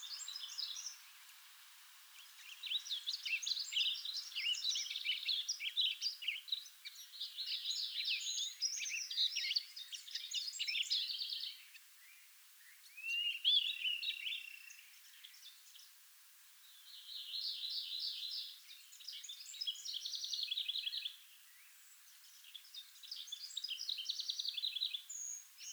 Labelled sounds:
Warbling Vireo (Vireo gilvus)
- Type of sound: subsong